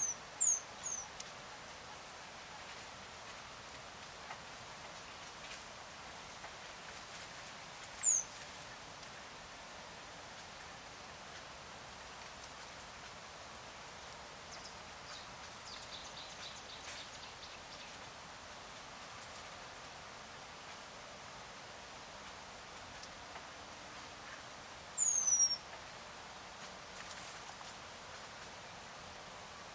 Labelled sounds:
Eurasian Penduline Tit (Remiz pendulinus)
- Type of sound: call